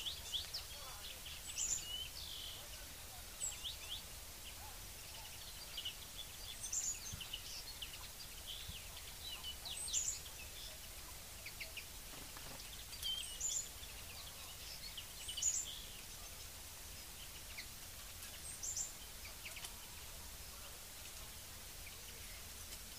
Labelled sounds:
Common Linnet (Linaria cannabina)